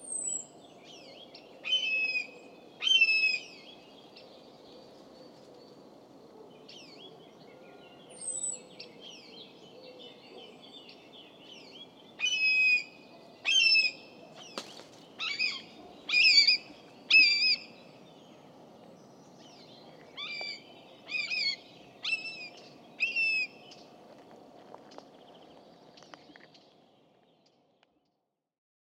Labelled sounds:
Common Buzzard (Buteo buteo)